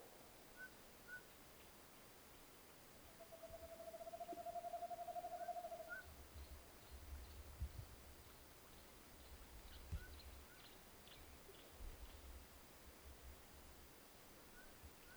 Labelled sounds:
Ferruginous Pygmy Owl (Glaucidium brasilianum)
- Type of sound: call